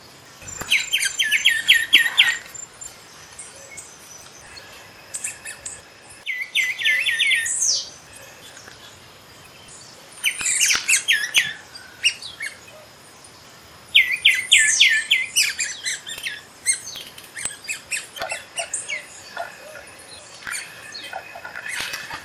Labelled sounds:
White-winged Becard (Pachyramphus polychopterus)
- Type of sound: song
- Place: Reserva do Setor Sítio de Recreio Caraíbas-Goiânia, Goiás, Brazil
- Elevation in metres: 750
- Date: 2020-02-20 7:33